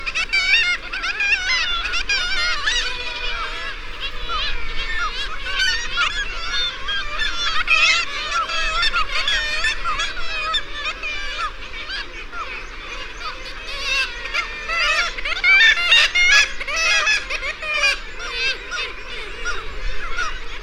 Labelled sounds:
Black-legged Kittiwake (Rissa tridactyla)
- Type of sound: call, flight call
- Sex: female, male
- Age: juvenile
- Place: Bempton Cliffs, Flamborough Head, Northumberland, United Kingdom
- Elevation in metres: 40
- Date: 2009-05-25 05:45
- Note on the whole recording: Kittiwake soundscape ... not filtered ... parabolic ... sounds from nesting ledges